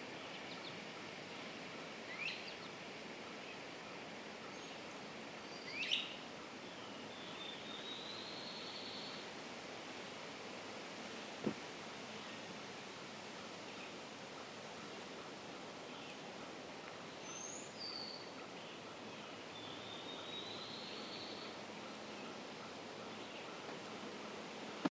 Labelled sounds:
Great Crested Flycatcher (Myiarchus crinitus)
- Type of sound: call